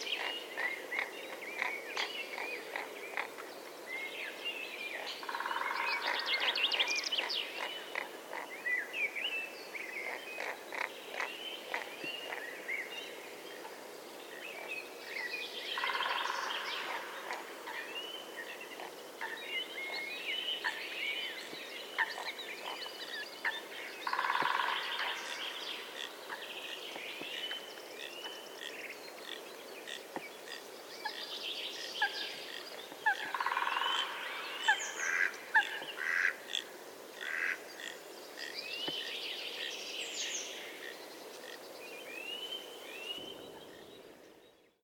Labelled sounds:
Common Goldeneye (Bucephala clangula)
- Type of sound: call